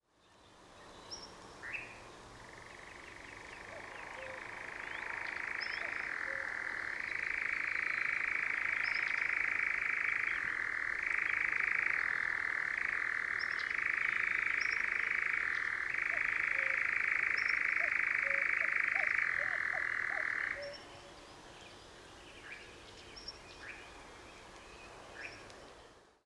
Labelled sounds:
European Nightjar (Caprimulgus europaeus)
- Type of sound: song
- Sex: male
- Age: adult
- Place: Great Britain (near Hevingham), Norfolk, England, United Kingdom
- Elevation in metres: 30
- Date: 2021-06-16 09:30